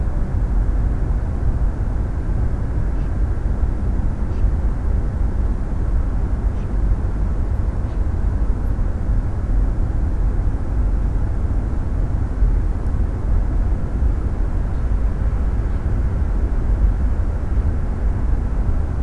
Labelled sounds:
Common Snipe (Gallinago gallinago)
- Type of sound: nocturnal flight call
- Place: Cimetière du Père Lachaise, France
- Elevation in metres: 90
- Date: 2023-09-25 23:00
- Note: 1st for Père Lachaise and 3rd for Paris :)